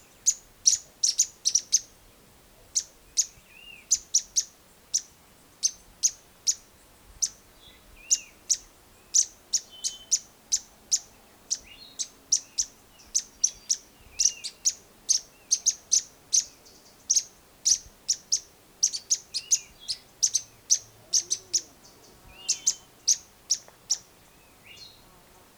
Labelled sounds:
Streaked Xenops (Xenops rutilans)
- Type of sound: alarm call